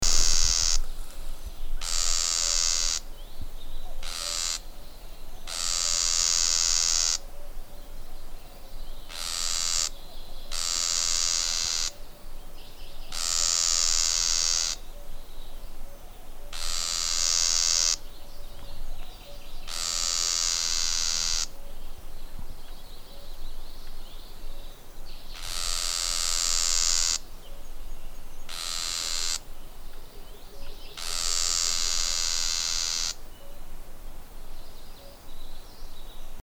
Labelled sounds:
Chinese Bush Warbler (Locustella tacsanowskia)
- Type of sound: song
- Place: Mungunmorit, Töv (not exact location), Mongolia
- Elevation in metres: 1600
- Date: 2017-06-08 04:43